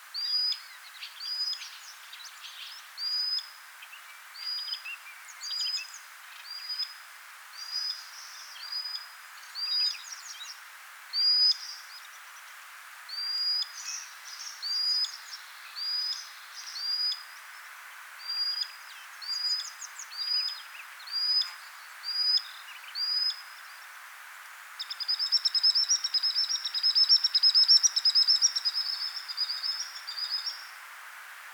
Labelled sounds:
Common Sandpiper (Actitis hypoleucos)
- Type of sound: song